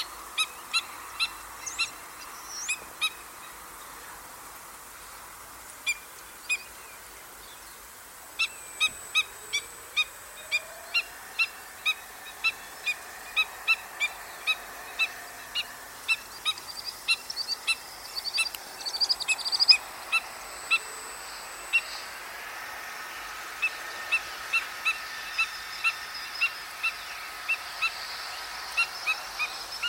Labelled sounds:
Black-winged Stilt (Himantopus himantopus)
- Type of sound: call